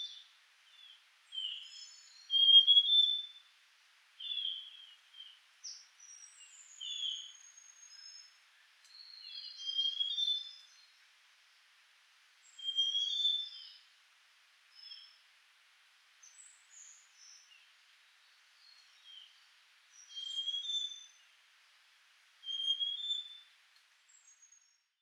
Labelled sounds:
Large Niltava (Niltava grandis)
- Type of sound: song